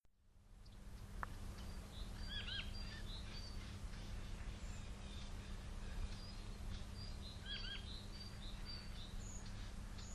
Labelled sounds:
Eurasian Golden Oriole (Oriolus oriolus)
- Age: juvenile
- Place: Goszcz, Oleśnica County, Lower Silesian Voivodeship, Poland
- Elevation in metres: 180
- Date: 2012-08-14 14:46